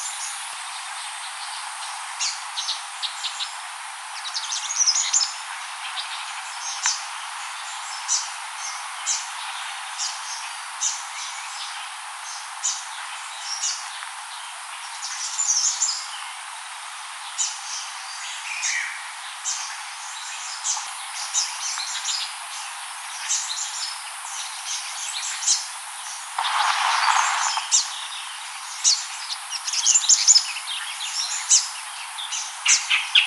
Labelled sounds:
Northern Double-collared Sunbird (Cinnyris reichenowi)